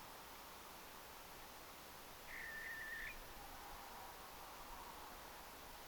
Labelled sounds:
Western Barn Owl (Tyto alba)
- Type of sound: call
- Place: Tjele, Viborg Municipality, Central Denmark Region, Denmark
- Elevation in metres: 10
- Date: 2021-11-05 04:00